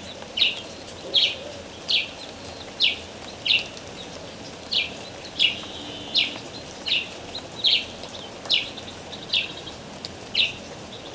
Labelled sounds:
Southern Grey-headed Sparrow (Passer diffusus)
- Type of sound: call